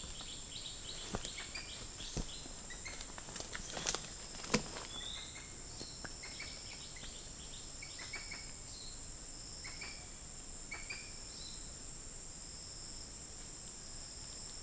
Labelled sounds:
Bat Hawk (Macheiramphus alcinus)